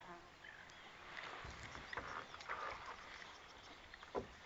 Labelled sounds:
Tufted Duck (Aythya fuligula)
- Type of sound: alarm call, flight call
- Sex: female
- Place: Dolgaja rechka, Russian Federation
- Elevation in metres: 60
- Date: 2013-06-16 14:30